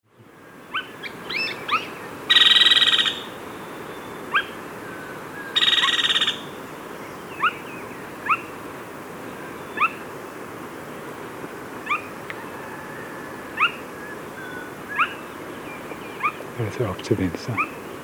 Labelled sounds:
Blackish Tapaculo (Scytalopus latrans)
- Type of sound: call
- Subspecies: subcinereus
- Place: Azuay: upper Yunguilla Valley, Ecuador
- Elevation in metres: 1850
- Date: 2002-03-07 08:02